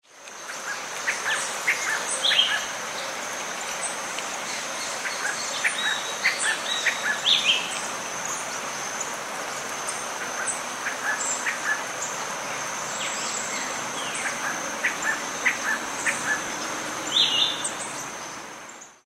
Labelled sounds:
Jet Antbird (Cercomacra nigricans)
- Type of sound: song
- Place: Corredor Ecológico La Dulcera // Sector La Bombonera, Pereira, Risaralda, Colombia
- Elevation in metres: 1400
- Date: 2020-05-09 10:30